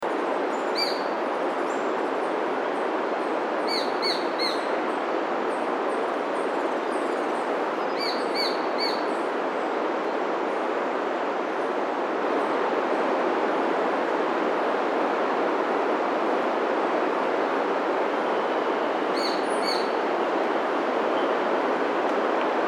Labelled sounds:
Black-billed Treehunter (Thripadectes melanorhynchus)
- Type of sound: call
- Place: Satipo road, Junin, Peru
- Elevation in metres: 1200
- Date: 2013-10-04 06:03
- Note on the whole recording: ID by Dan Lane. Hi all! Buff-throated Foliage-gleaner? Cheers, Herman